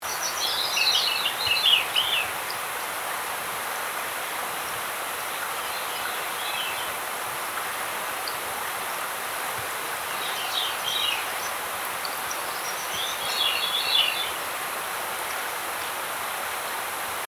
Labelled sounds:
Veery (Catharus fuscescens)
- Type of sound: dawn song, song
- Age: adult
- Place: Upper Walker Creek, Yavapai County, Arizona, United States
- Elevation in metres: 1200
- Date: 2022-05-31 05:00
- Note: About 20m away in dense riparian with overstory of primarily large Sycamores and understory of Arizona black walnut, Gambel's oak and grapevine tangles. At first we heard a Catharus thrush song that I wanted to call a Veery but was a bit distant and somewhat drowned out by the stream that I convinced myself it was probably a SWTH since that would be much more likely. As we got closer it continued to sing and we started to become more certain it was actually a Veery. Song of resonant, vaguely metallic trills on a fairly low pitch and descending in pitch as the song progressed. Then it started mixing in typical ‘veer’ calls which are much different than any call a SWTH makes. Unfortunately, I was only able to record the song but the calls were heard quite well and the bird responded with calls to playback of Veery song. Full disclosure, we actually heard the calls before the song and since we're not used to hearing/not expecting a Veery, just thought it was a weird Hooded Oriole call or something, Then it sang and a few of the same calls came from the same place as the song. I played a Veery call from Sibley to jog my memory and it was exactly the call that the bird in question had just uttered. Not a great recording due to stream noise and distance